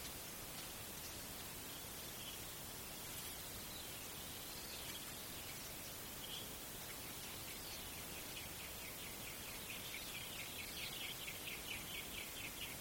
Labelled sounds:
Grey-breasted Spiderhunter (Arachnothera modesta)